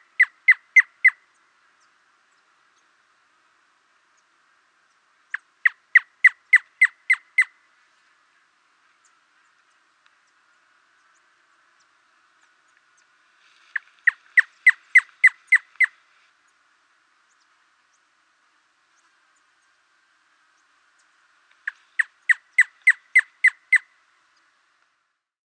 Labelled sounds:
Sandy Gallito (Teledromas fuscus)
- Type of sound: song